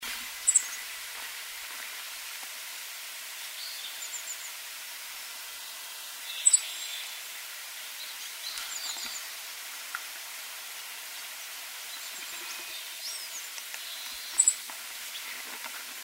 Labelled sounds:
Dark-sided Flycatcher (Muscicapa sibirica)
- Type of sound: call
- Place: Mandala Road, India
- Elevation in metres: 3200
- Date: 2017-04-26 10:00